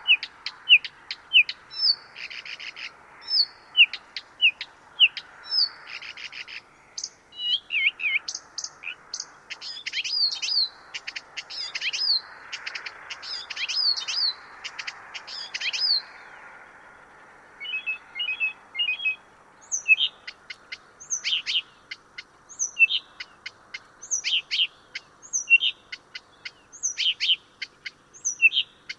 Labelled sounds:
Blyth's Reed Warbler (Acrocephalus dumetorum)